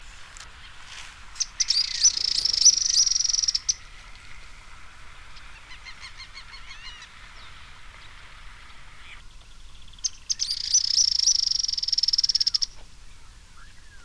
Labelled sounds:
Sooty Tyrannulet (Serpophaga nigricans)